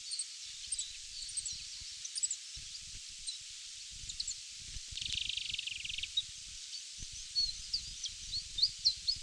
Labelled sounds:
Common Chiffchaff (Phylloscopus collybita)
- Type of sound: song
- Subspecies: tristis
- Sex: male
- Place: Aberdeen, Aberdeen City, Scotland, United Kingdom
- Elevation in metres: 10
- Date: 2017-04-08 10:00
- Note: Some noises made between more typical song phrases. Regularly made very high frequency 'tsip' calls, and two 'churrs'. Examples of both here. Recording edited - periods of silence removed